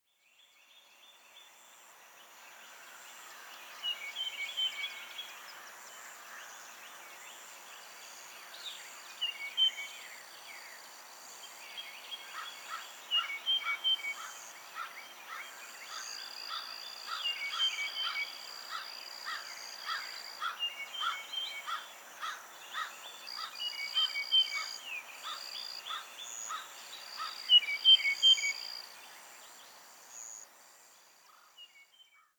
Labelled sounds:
Tufted Titmouse (Baeolophus bicolor)
- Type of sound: song
- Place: Skidaway Island, Chatham County, GA USA, United States
- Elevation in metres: 0
- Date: 2020-05-25 07:00
- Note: Wide repertoire of vocalizations. This is a clear clean song easily audible to the ear at 100 m from such a small bird. It threw me off for several minutes. This is not heard much at the typical backyard feeder if at all